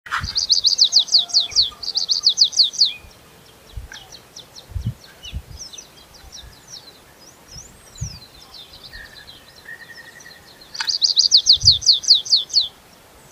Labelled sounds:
Stripe-tailed Yellow Finch (Sicalis citrina)
- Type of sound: song
- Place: Cocalzinho de Goiás, Cocalzinho de Goiás, Goiás, Brazil
- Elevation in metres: 1100
- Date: 2018-03-30 06:29